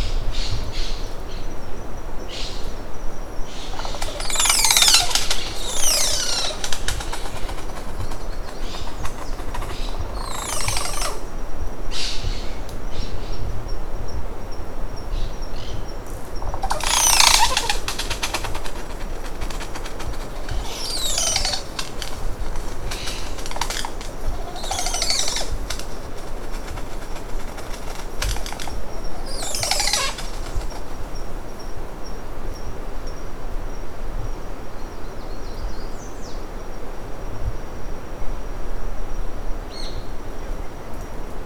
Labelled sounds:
Crested Oropendola (Psarocolius decumanus)